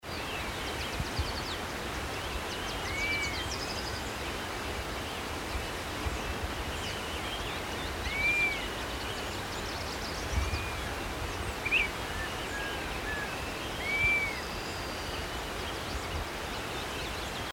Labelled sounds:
Dusky-capped Flycatcher (Myiarchus tuberculifer)
- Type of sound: dawn song
- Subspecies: atriceps
- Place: Azuay: upper Yunguilla Valley, Ecuador
- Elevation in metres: 1650
- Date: 2008-03-07 07:00